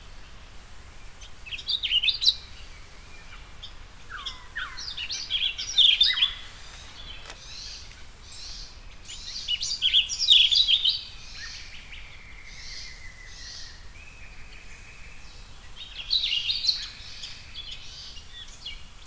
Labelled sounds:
Warbling Vireo (Vireo gilvus)
- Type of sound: song
- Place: Cerro de San Juan, Nayarit, Mexico
- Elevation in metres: 1000
- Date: 2002-04-06 10:00
- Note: ID certainty 90%. (Archiv. tape 147 side B track 10 seq. A)